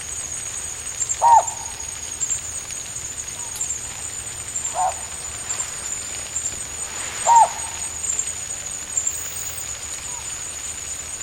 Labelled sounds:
Mantanani Scops Owl (Otus mantananensis)
- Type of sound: call, song
- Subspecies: mantananensis
- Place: Mantanani Resort, Pulau Mantanani Besar, Sabah, Borneo, Malaysia
- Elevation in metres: 20
- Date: 2013-08-27 20:00